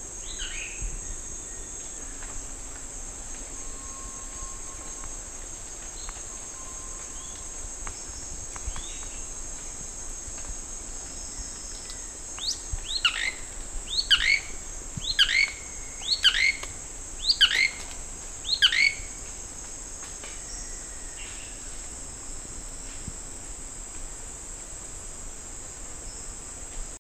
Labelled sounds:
Blue-crowned Manakin (Lepidothrix coronata)